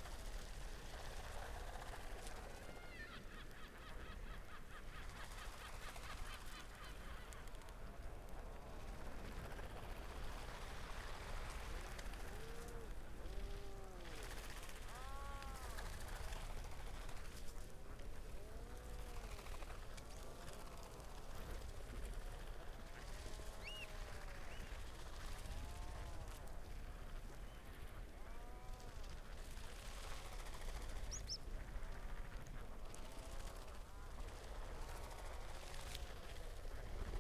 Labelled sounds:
Atlantic Puffin (Fratercula arctica)
- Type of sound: call